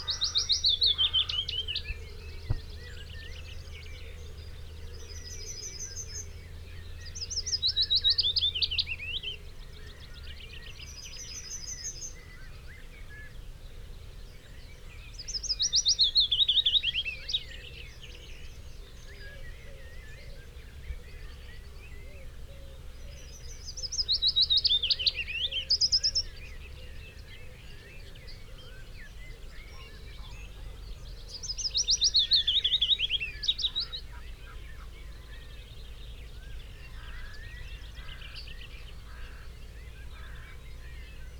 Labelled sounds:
Willow Warbler (Phylloscopus trochilus)
- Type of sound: song